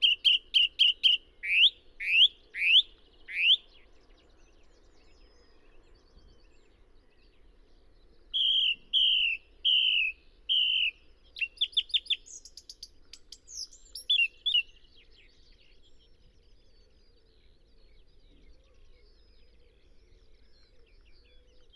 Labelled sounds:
Song Thrush (Turdus philomelos)
- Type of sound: song